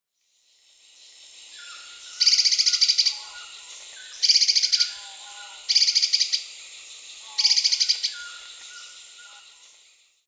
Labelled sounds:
White-flanked Antwren (Myrmotherula axillaris)
- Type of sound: call
- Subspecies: albigula
- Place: Esmeraldas: San Miguel, Río Cayapas, Ecuador
- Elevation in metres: 70